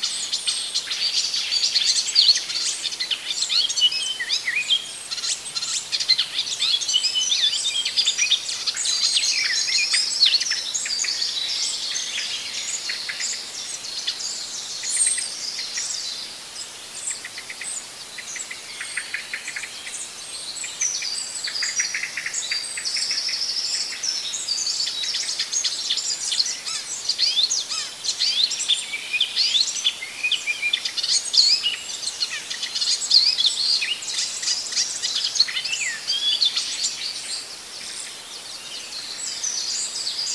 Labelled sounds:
Icterine Warbler (Hippolais icterina)